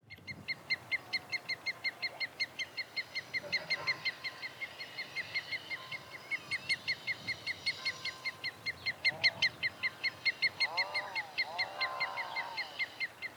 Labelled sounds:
Common Redshank (Tringa totanus)
- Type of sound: call
- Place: Salinas da Ribeira do Almargem, Tavira, Faro, Portugal
- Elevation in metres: 0
- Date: 2021-03-17 12:07